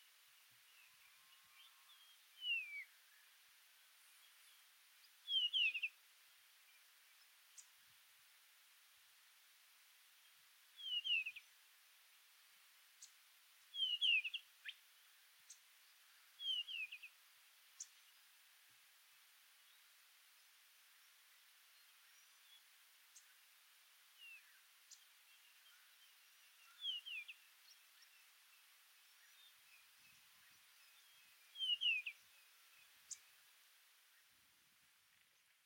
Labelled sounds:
Black Scrub Robin (Cercotrichas podobe)
- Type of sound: song